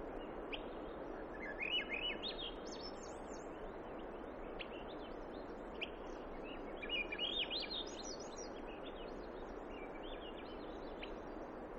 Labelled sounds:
Swainson's Thrush (Catharus ustulatus)
- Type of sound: song